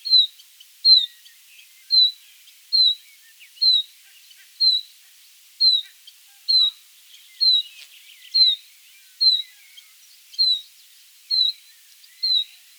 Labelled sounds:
Mountain Chiffchaff (Phylloscopus sindianus)